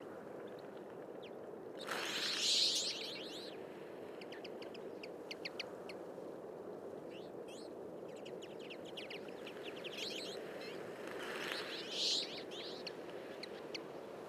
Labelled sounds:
Twite (Linaria flavirostris)
- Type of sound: call, flight call
- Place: Fenham-le-Moor, Northumberland, England, United Kingdom
- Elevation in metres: 0
- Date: 2014-12-16 11:30
- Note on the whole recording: flock 100 flying and feeding around shore; HPF 400Hz for loud surf